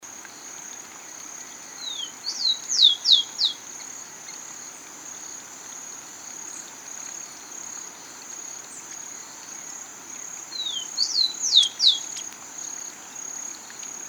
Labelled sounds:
Rufous-collared Sparrow (Zonotrichia capensis)
- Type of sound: song
- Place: Casca d'Anta, Parque Nacional da Serra da Canastra, Minas Gerais, Brazil
- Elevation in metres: 850
- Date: 2001-11-01 08:20
- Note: gallery woodland